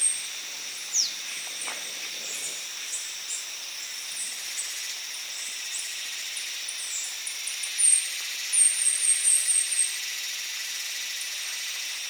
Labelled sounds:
Dotted Tanager (Ixothraupis varia)